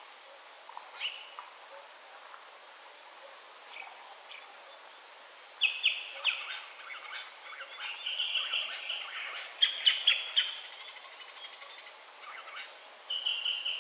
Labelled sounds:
Yellow-whiskered Greenbul (Eurillas latirostris)
- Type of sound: call